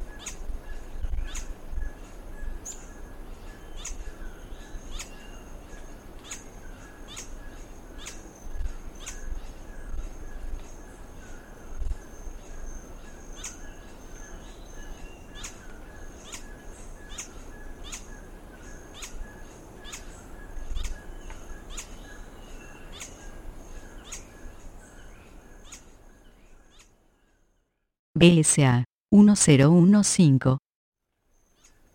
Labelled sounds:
Crimson-rumped Toucanet (Aulacorhynchus haematopygus)
- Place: Territorio Kofán, Ríos Rumiyaco-Rancheria cuenca alta, Colombia
- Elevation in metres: 800
- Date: 1998-09-18